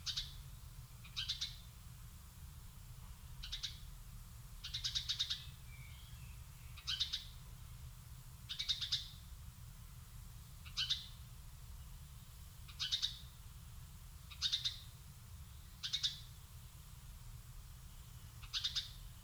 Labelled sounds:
House Sparrow (Passer domesticus)
- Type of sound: call